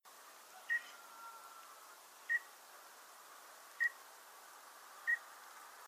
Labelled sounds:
Eurasian Teal (Anas crecca)
- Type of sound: nocturnal flight call
- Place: Pléhédel, Côtes-d'Armor, Bretagne, France
- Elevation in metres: 90
- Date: 2021-11-08 02:30